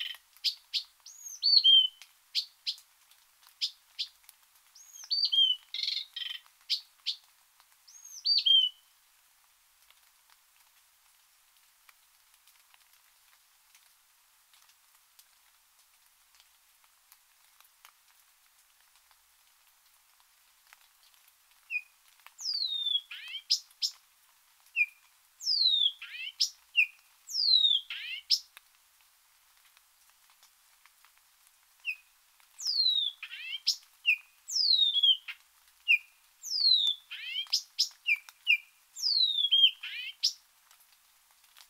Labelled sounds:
Blyth's Reed Warbler (Acrocephalus dumetorum)